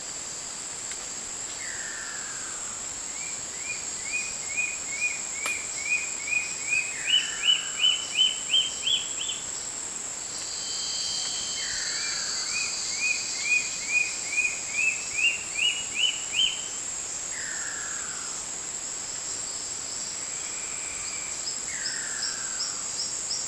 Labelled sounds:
Wing-banded Antbird (Myrmornis torquata)
- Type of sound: call, song, rattling contact call
- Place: Shiripuno Lodge & Shiripuno Research Center, Ecuador
- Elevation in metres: 230
- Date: 2011-06-24 11:30
- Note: Notice two birds, one rattling and other singing. Next time will watch the sex